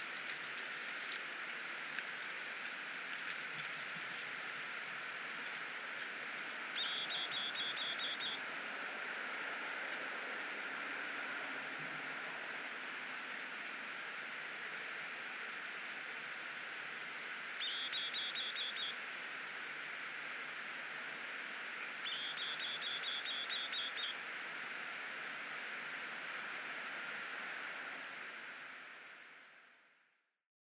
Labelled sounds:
White-throated Hummingbird (Leucochloris albicollis)
- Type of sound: song